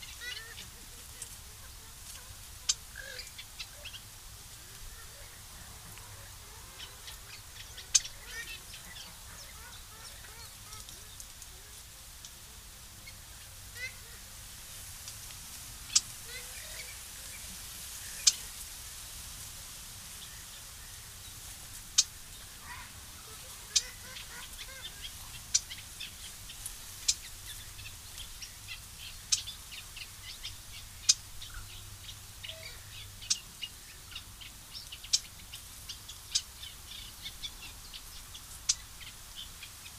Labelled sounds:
African Reed Warbler (Acrocephalus baeticatus)